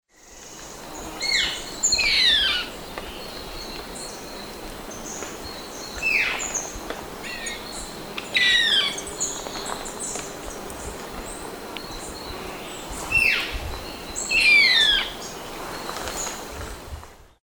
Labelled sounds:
Olive-backed Woodcreeper (Xiphorhynchus triangularis)
- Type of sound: call, calls
- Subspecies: triangularis
- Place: Napo: 'Cabañas San Isidro', 1-2 km SW Cosanga, Ecuador
- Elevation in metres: 2000